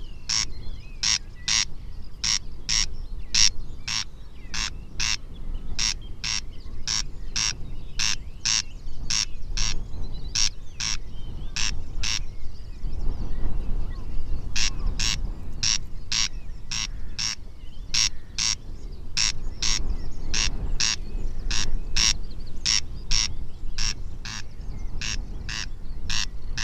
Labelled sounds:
Corn Crake (Crex crex)
- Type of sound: song